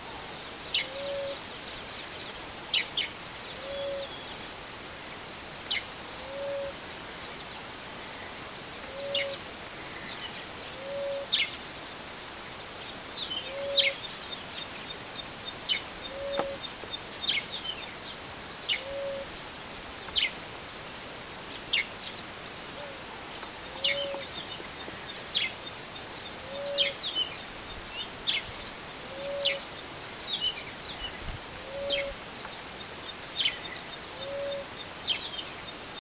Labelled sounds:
Namaqua Dove (Oena capensis)
- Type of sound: call